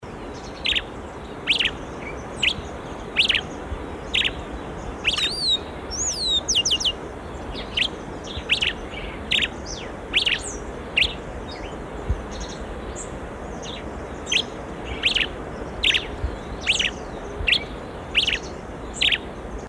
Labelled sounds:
Grey-crested Finch (Lophospingus griseocristatus)
- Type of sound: song
- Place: Chuquisaca: 7 km N Sopachuy, Bolivia
- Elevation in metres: 2300
- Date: 1995-03-28
- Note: Deciduous forest admixed with Alnus and Podocarpus. Ref.: NK CXA 683-693